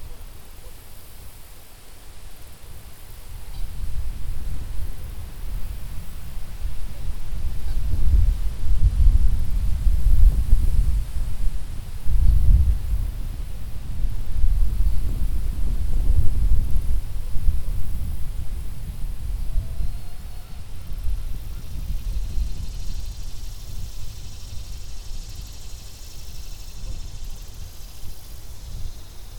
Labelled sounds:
Common Gallinule (Gallinula galeata)